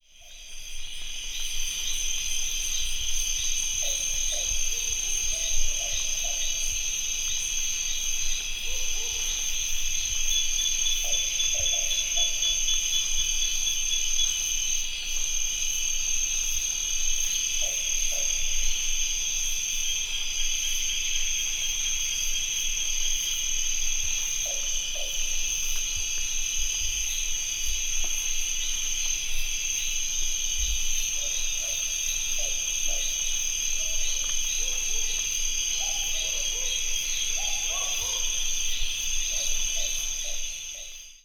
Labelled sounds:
Halmahera Boobook (Ninox hypogramma)
- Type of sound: song
- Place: Foli Logging Track, Halmahera, Indonesia
- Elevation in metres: 120
- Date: 2014-11-19 19:30
- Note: Halmahera Boobook and Barking Owl at Foli